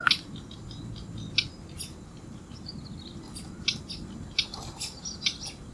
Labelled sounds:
Oriental Reed Warbler (Acrocephalus orientalis)
- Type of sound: call
- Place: Thap Yao (near Bangkok), Lat Krabang, Krung Thep Maha Nakhon, Thailand
- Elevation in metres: 0
- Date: 2023-12-13 07:44